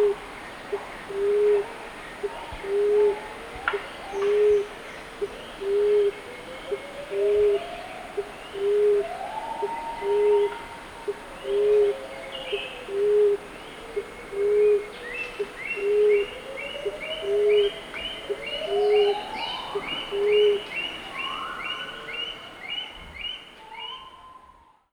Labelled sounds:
Common Emerald Dove (Chalcophaps indica)
- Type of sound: song